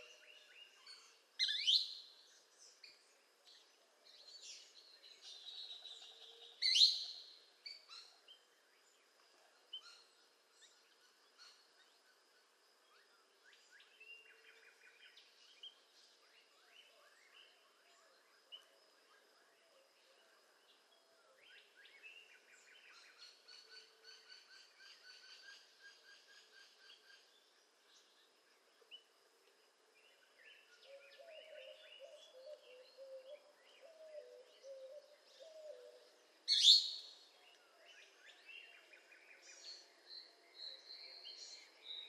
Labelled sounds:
Thick-billed Kingbird (Tyrannus crassirostris)
- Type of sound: call